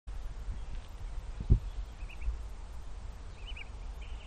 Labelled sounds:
Booted Eagle (Hieraaetus pennatus)
- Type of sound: flight call
- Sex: male
- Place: corredor verde del guadiamar, sevilla, andalucía, Spain
- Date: 2014-06-02
- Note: A pair. A river with aquatic vegetation and a variated forest near it. Una pareja. Un río con remansos lleno de vegetación palustre y con bosque galería y bosque mediterráneo variado a su alrededor